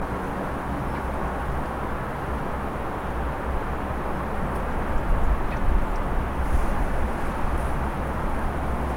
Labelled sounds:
Black-throated Thrush (Turdus atrogularis)
- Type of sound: alarm call, call
- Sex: female
- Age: adult
- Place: Hoograven-Noord, Utrecht, Utrecht, Netherlands
- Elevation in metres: 0
- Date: 2021-01-16 16:35
- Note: Two more of her soft calls recorded (at begin and 0:05). Bird in apple tree. Probably a bit anxious because an observer was close by. It later gave these calls also when chasing away a male Blackbird (T. merula)